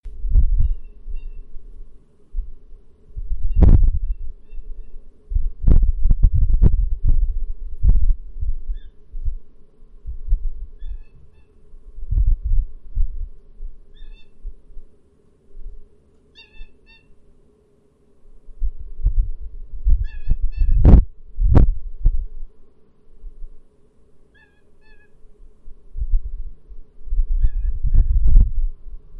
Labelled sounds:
Eurasian Coot (Fulica atra)
- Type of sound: nocturnal flight call
- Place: Gurranabraher, Cork City, County Cork, Ireland
- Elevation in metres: 70
- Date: 2020-03-31 00:08